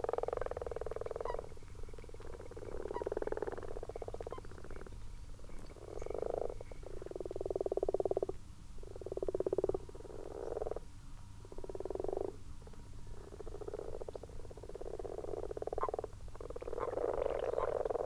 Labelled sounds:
Common Frog (Rana temporaria)
- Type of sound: advertisement call